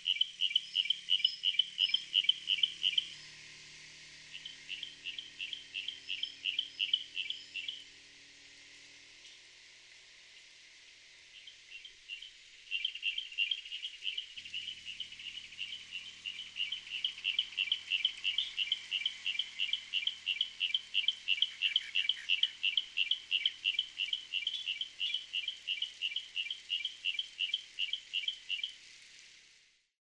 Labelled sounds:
Lowland Masked Apalis (Apalis binotata)
- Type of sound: song